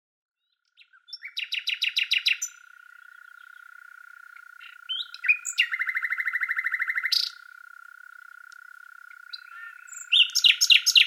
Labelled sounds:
Common Nightingale (Luscinia megarhynchos)
- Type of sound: song
- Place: Nederhorst den Berg, Netherlands
- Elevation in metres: 0
- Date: 2009-04-26 01:00
- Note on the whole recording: traffic and distant disco filtered out